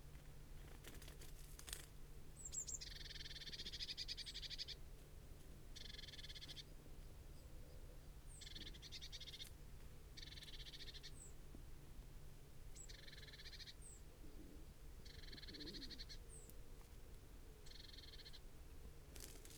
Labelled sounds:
Eurasian Blue Tit (Cyanistes caeruleus)
- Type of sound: call
- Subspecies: obscurus
- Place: Ryedale District (near West Lutton), North Yorkshire, England, United Kingdom
- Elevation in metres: 100
- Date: 2021-08-24 06:41